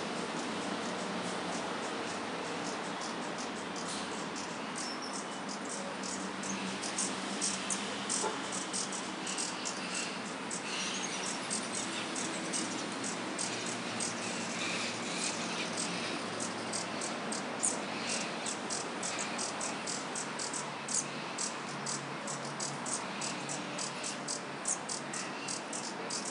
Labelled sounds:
Glittering-throated Emerald (Chionomesa fimbriata)
- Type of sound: song